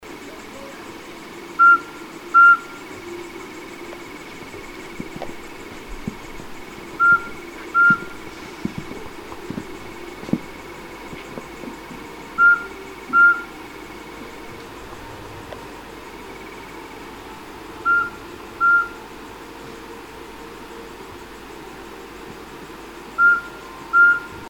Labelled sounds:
Mountain Scops Owl (Otus spilocephalus)
- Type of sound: call
- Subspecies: huttoni
- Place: Pangot, Nainital, Uttarakhand, India
- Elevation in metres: 2000
- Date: 2012-11-06 06:00